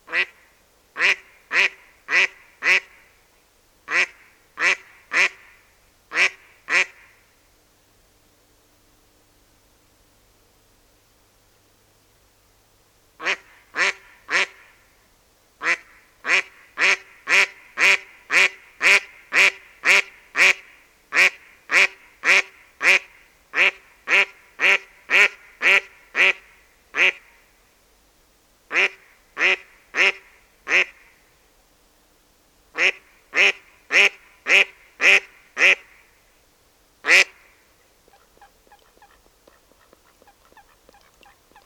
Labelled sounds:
Mallard (Anas platyrhynchos)
- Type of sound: call